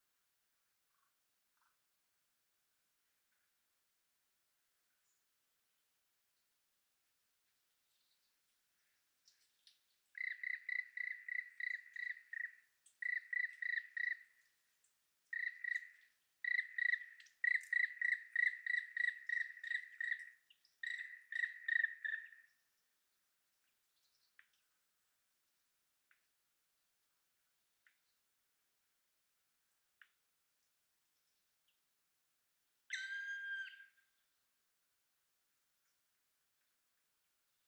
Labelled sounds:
Black Woodpecker (Dryocopus martius)
- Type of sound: call, flight call
- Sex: male
- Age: adult
- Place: Arrondissement de Bellac (near Thouron), Haute-Vienne, Nouvelle-Aquitaine, France
- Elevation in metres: 360
- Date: 2021-11-24 16:30
- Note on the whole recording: Enregistrement réalisé au moment du "coucher" du Pic noir dans un îlot de vieux hêtres d'un demi-hectare. Deux hêtres présentent des loges de Pic noir. Il regagne sa loge, après s'être posé le long d'un tronc d'un arbre proche, pour y passer la nuit